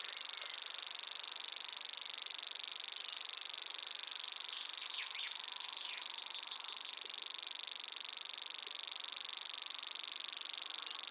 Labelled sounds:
Common Grasshopper Warbler (Locustella naevia)
- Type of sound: song